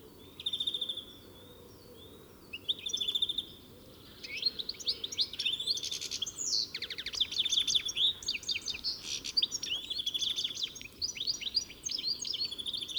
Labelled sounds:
European Goldfinch (Carduelis carduelis)
- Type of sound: song